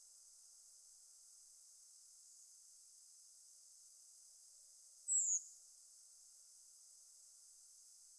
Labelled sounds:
Redwing (Turdus iliacus)
- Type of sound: flight call, nocturnal flight call
- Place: Arrondissement de Poitiers (near Fontaine-le-Comte), Vienne, Nouvelle-Aquitaine, France
- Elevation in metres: 130
- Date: 2022-10-30 01:30